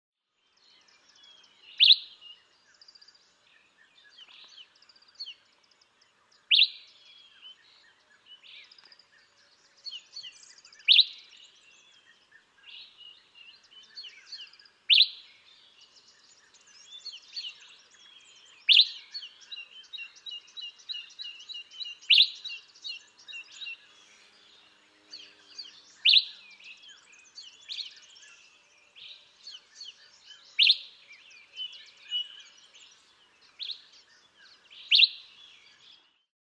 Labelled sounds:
Sombre Greenbul (Andropadus importunus)
- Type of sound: call
- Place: Mkhuze Game Reserve, Kwazulu-Natal, South Africa
- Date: 2014-11-04 07:00